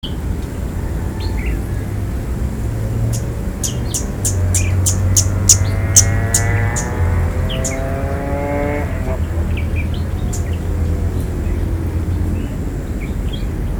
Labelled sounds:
Nilgiri Flowerpecker (Dicaeum concolor)
- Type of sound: song
- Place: Bardez (near Calangute), North Goa, Goa, India
- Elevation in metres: 10
- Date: 2013-12-18 08:00